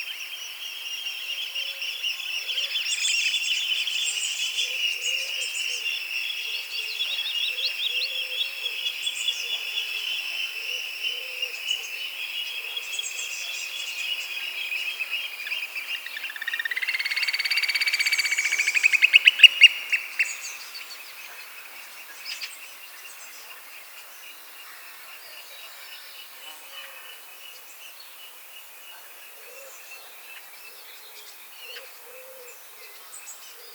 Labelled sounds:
Eurasian Oystercatcher (Haematopus ostralegus)